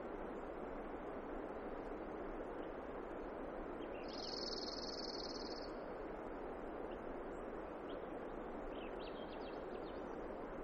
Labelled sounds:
Orange-crowned Warbler (Leiothlypis celata)
- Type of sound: song